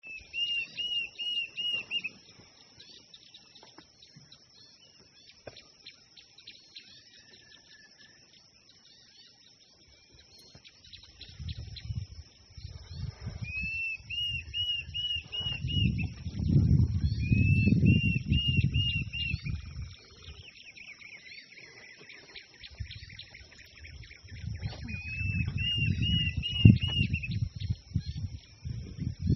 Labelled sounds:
Diederik Cuckoo (Chrysococcyx caprius)
- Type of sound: song
- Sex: male
- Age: adult
- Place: Lake Manyara National Park, Babati, Arusha, Tanzania
- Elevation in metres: 950
- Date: 2023-11-20 4:32